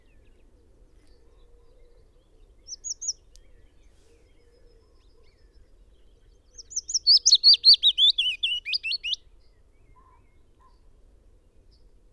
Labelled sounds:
Willow Warbler (Phylloscopus trochilus)
- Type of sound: song
- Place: Ryedale District (near West Lutton), North Yorkshire, England, United Kingdom
- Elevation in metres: 100
- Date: 2016-04-21 06:27